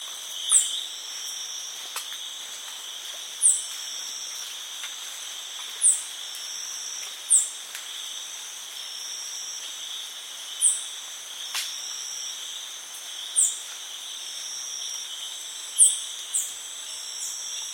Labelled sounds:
Blue Dacnis (Dacnis cayana)
- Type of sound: song
- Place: Kourou, piste de la Montagne Plomb, French Guiana
- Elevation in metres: 10
- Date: 2019-04-30 10:30